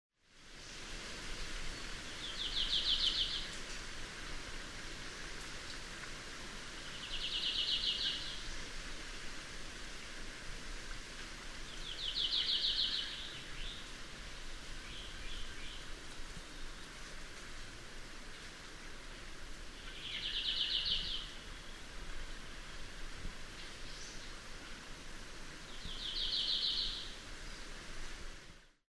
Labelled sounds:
Rand's Warbler (Randia pseudozosterops)
- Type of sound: song
- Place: Bemanevika, Mahajanga, Madagascar
- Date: 2012-10-06 07:00